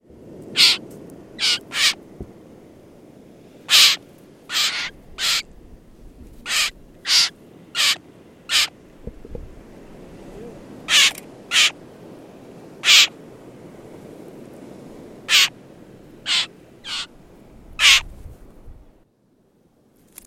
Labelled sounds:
Espanola Mockingbird (Mimus macdonaldi)
- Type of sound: call
- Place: Bahia Gardner, Española Island, Galápagos Islands, Ecuador
- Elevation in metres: 0
- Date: 2016-08-03 16:30
- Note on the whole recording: Birds responding to playback; part of small group very tame at Bahia Gardner. Two cuts here